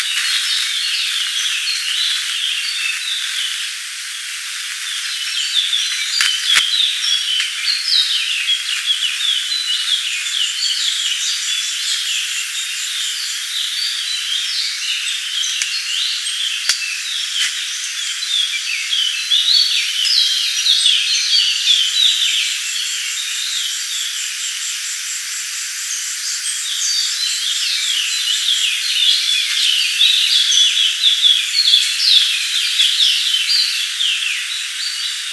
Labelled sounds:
Pemba White-eye (Zosterops vaughani)
- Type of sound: song
- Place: Pemba North, Ngezi Forest edge, Tanzania
- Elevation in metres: 35
- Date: 2021-01-16 06:09